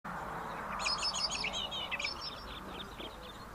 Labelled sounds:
Common Blackbird (Turdus merula)
- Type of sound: alarm call
- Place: refugio de la serpiente, estepa, Sevilla, Andalucía, Spain
- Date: 2015-01-10